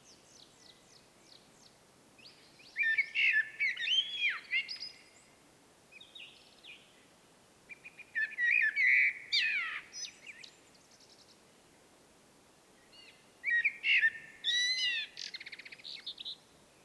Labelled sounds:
Common Blackbird (Turdus merula)
- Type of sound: song